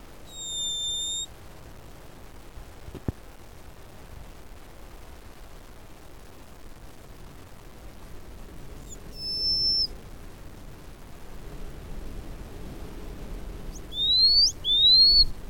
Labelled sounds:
Short-clawed Lark (Certhilauda chuana)
- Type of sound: song